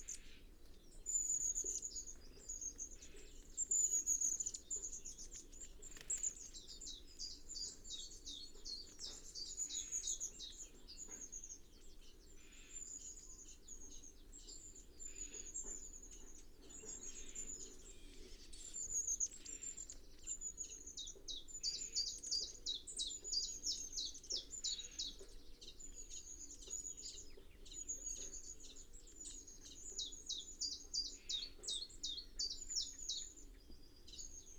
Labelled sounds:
Common Chiffchaff (Phylloscopus collybita)
- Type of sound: song